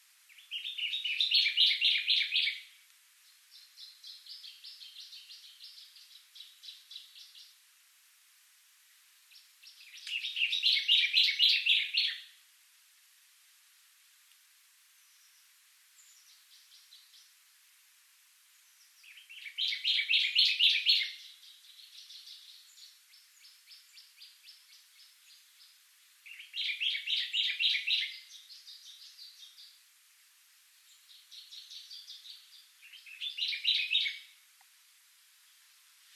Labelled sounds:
Common Chaffinch (Fringilla coelebs)
- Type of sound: song
- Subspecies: canariensis
- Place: Isla de la Gomera (near El Cedro), Santa Cruz de Tenerife, Canarias, Spain
- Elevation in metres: 850
- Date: 2019-02-25 10:30